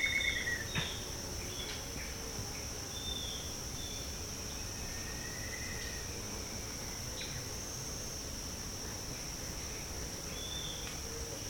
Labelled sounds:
Rusty-breasted Antpitta (Grallaricula ferrugineipectus)